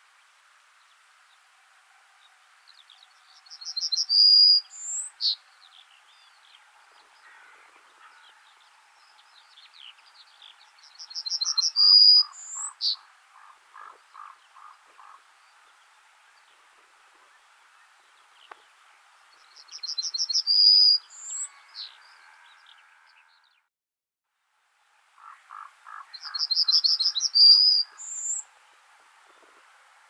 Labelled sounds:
Yellowhammer (Emberiza citrinella)
- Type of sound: song